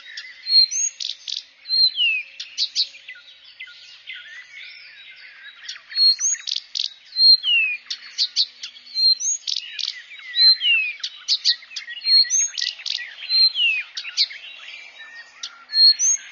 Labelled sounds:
Blyth's Reed Warbler (Acrocephalus dumetorum)